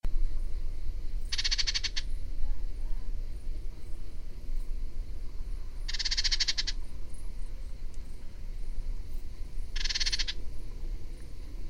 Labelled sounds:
Melodious Warbler (Hippolais polyglotta)
- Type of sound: alarm call
- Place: Memoraq, Sarandë, Vlora, Albania
- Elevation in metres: 180
- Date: 2012-07-06 07:00
- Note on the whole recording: 2 adults with food in the beak